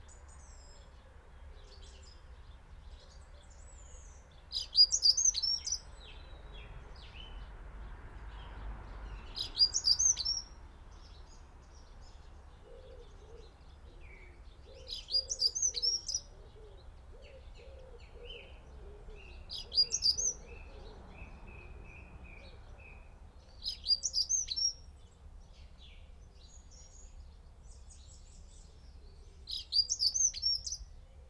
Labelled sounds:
Dunnock (Prunella modularis)
- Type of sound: song